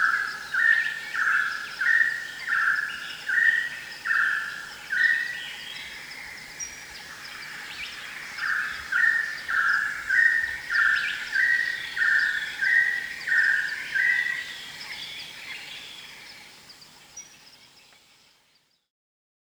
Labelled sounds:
Green-legged Partridge (Tropicoperdix chloropus)
- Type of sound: song